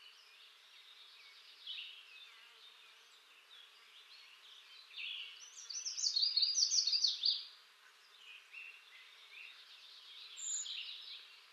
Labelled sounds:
Red-faced Warbler (Cardellina rubrifrons)
- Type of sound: song